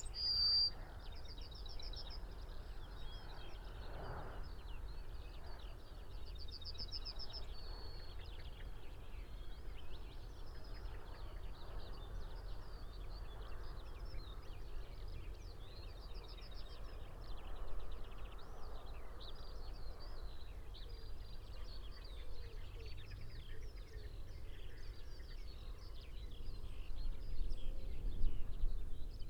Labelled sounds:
Yellowhammer (Emberiza citrinella)
- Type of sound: song